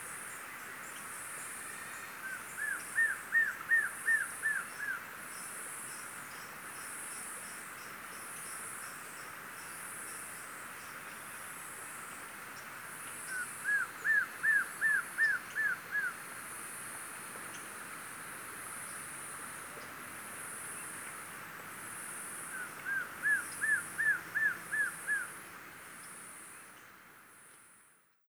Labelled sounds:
White-bearded Antshrike (Biatas nigropectus)
- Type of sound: song